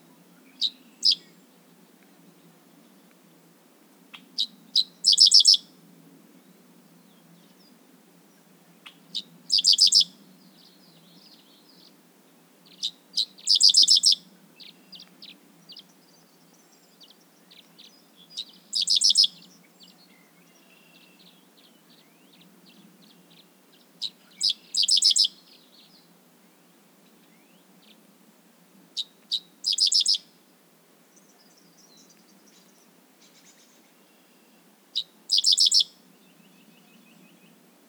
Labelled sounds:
Dickcissel (Spiza americana)
- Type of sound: song